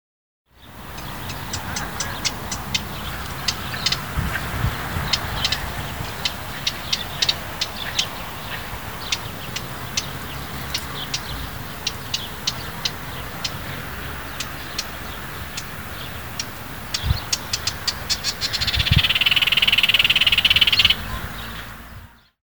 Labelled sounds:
Eastern Olivaceous Warbler (Iduna pallida)
- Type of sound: alarm call
- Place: Podgorica, Podgorica, Montenegro
- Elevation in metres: 40
- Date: 2016-06-15 14:00